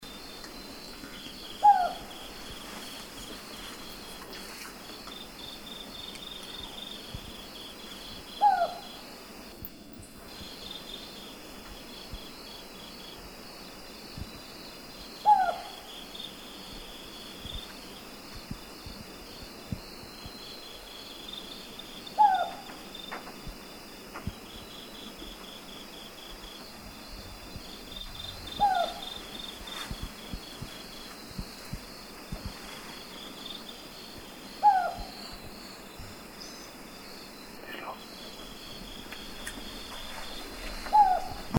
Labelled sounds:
Collared Scops Owl (Otus lettia)
- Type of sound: call
- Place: Chizami, Nagaland, India
- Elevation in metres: 1200
- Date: 2015-05-03 22:00